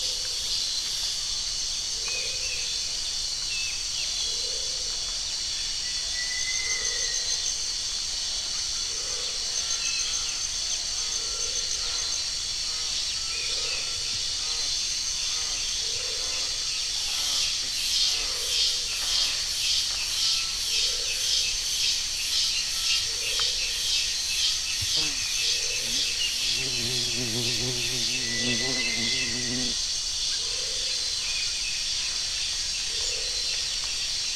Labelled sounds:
Little Tinamou (Crypturellus soui)
- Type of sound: song
- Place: Gareno Lodge, Napo, Ecuador
- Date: 2006-02-17 17:30
- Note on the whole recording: ID certainty 100%. (Archiv. tape 193 side A track 12 seq. A)